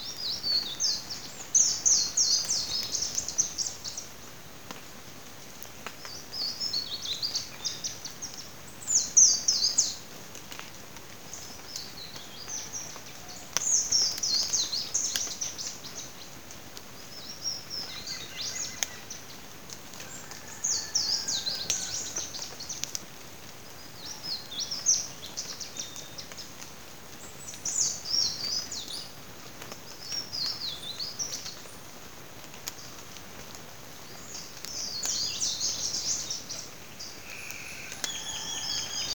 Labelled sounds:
Louisiana Waterthrush (Parkesia motacilla)
- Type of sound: song